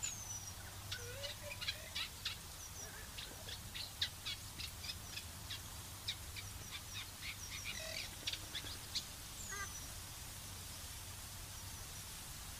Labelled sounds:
African Reed Warbler (Acrocephalus baeticatus)